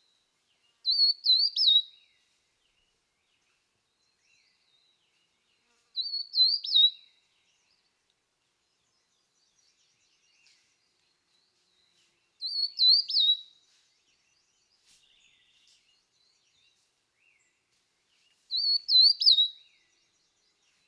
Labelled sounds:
Bar-throated Minla (Actinodura strigula)